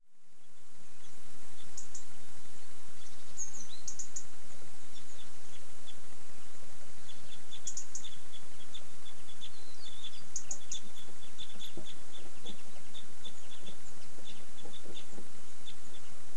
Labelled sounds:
Parrot Crossbill (Loxia pytyopsittacus)
- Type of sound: call, flight call
- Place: Landsort, Nynäshamn Municipality, Stockholms län, Sweden
- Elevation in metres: 10
- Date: 2021-09-22 07:30
- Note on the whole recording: Migrating flock caught by passive recording with SM Micro